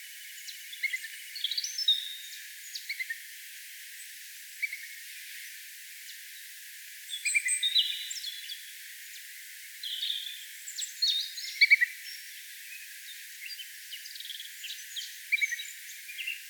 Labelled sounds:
Booted Eagle (Hieraaetus pennatus)
- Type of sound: flight call
- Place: Laroin, Pyrénées-Atlantiques, Nouvelle-Aquitaine, France
- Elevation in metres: 180
- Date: 2018-04-10 17:30